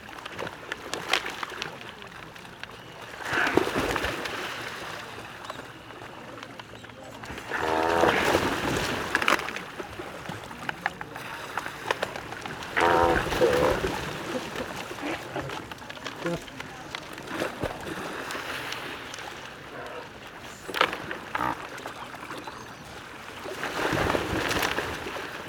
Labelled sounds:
Great White Pelican (Pelecanus onocrotalus)
- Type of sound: call